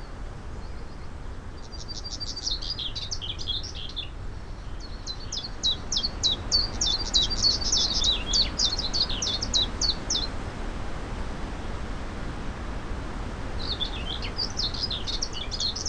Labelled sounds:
Common Chiffchaff (Phylloscopus collybita)